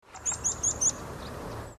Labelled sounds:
Meadow Pipit (Anthus pratensis)
- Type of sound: flight call
- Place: Sete Fontes, São Victor (near Braga) Braga, Portugal
- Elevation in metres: 220
- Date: 2019-10-22 11:40